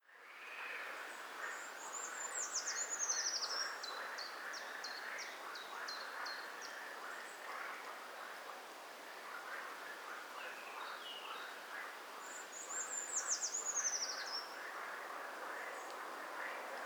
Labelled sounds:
Eurasian Treecreeper (Certhia familiaris)
- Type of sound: song
- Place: Neuvic, Corrèze, Nouvelle-Aquitaine, France
- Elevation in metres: 600
- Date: 2019-06-02 14:10